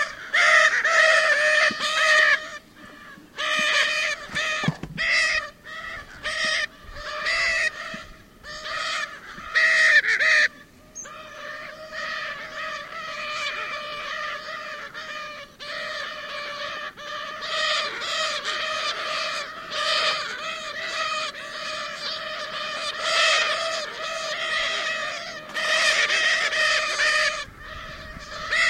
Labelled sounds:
Lear's Macaw (Anodorhynchus leari)
- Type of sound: call